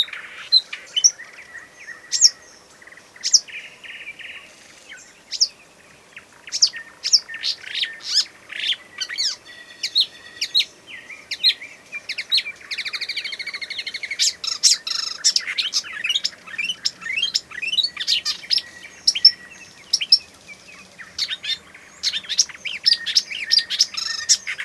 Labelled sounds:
Marsh Warbler (Acrocephalus palustris)
- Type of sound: song